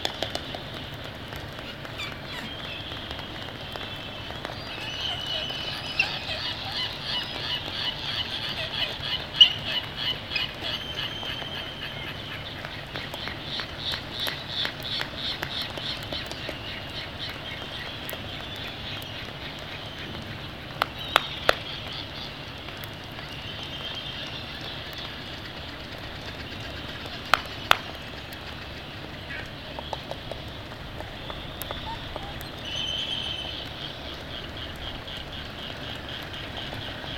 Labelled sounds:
Laysan Albatross (Phoebastria immutabilis)